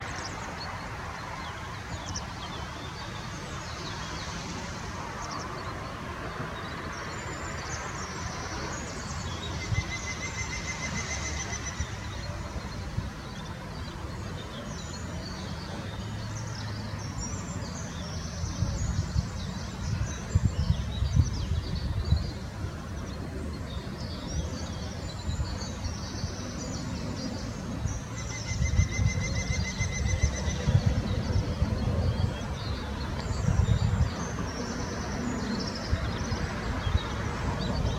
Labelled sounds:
Iberian Green Woodpecker (Picus sharpei)
- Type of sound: song
- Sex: male
- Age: adult
- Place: Mungialdea (near Mungia), Bizkaia, Euskadi, Spain
- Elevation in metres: 30
- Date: 2024-03-05 09:00